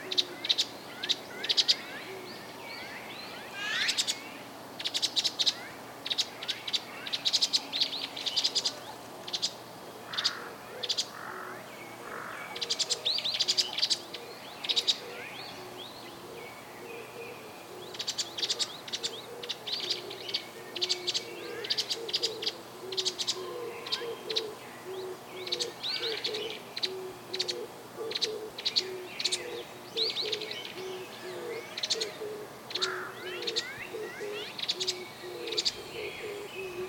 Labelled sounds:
Vinous-throated Parrotbill (Sinosuthora webbiana)
- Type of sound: call
- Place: Gunsan, Jeollabuk-do, South Korea
- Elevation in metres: 30
- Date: 2020-06-09 06:19